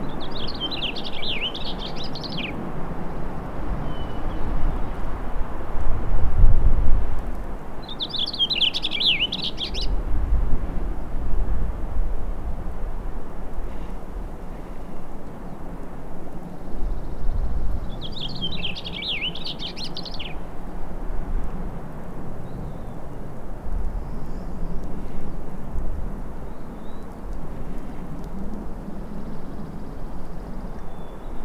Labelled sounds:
Cassin's Finch (Haemorhous cassinii)
- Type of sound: song